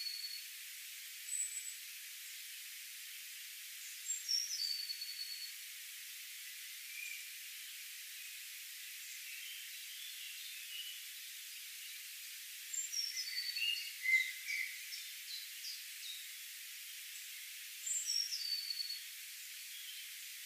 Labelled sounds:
Eurasian Blue Tit (Cyanistes caeruleus)